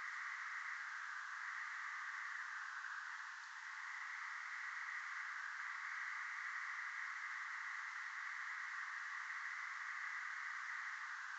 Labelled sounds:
European Nightjar (Caprimulgus europaeus)
- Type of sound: song